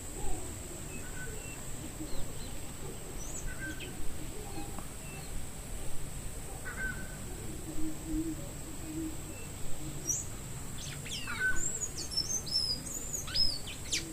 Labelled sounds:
Sayaca Tanager (Thraupis sayaca)
- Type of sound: song